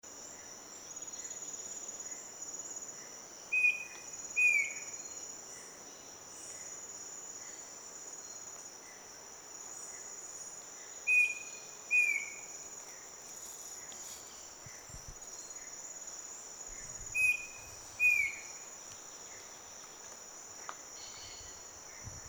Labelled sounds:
Chestnut-backed Antbird (Poliocrania exsul)
- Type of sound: song
- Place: Reserva Natural Cañon del Río Claro “ El Refugio”, Antioquia, Colombia
- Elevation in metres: 440
- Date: 2012-09-08 06:30